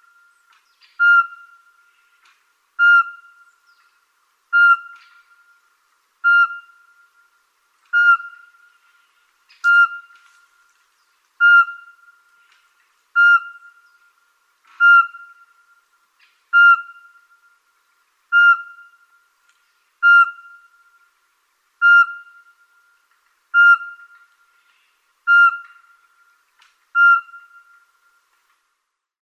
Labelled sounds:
Eurasian Pygmy Owl (Glaucidium passerinum)
- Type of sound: song